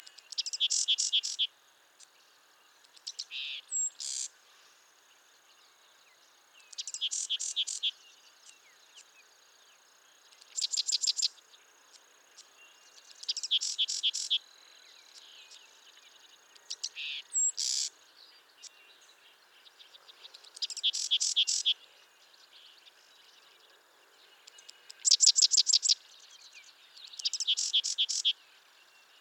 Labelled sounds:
Grass Wren (Cistothorus platensis)
- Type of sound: song
- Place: Parque Estatal Sierra Morelos, Toluca de Lerdo, Toluca, Estado de México, Mexico
- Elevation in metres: 2700
- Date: 2021-08-19 08:00